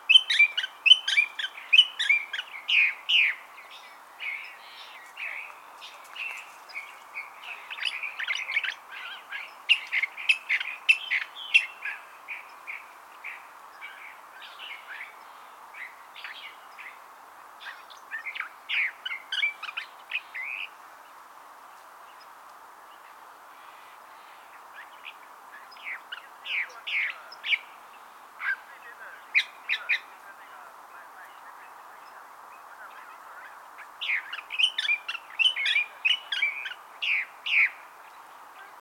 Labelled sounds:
California Thrasher (Toxostoma redivivum)